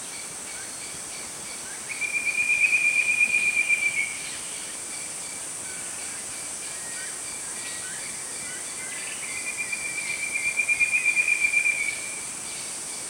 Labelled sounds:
Large Woodshrike (Tephrodornis virgatus)
- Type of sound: song
- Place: Chiang Mai, Amphoe Mueang Chiang Mai, Chang Wat Chiang Mai, Thailand
- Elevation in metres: 1000
- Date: 1983-02-22 12:30
- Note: In canopy of forest at 1000m